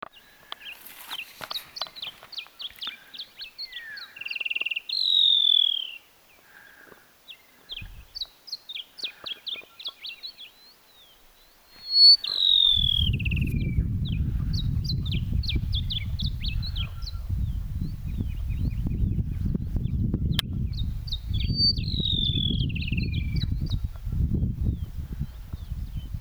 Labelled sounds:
African Rock Pipit (Anthus crenatus)
- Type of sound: song
- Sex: male
- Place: Western side, Prynnsbers, Northern Cape, South Africa
- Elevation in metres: 1000
- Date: 2019-02-18 07:00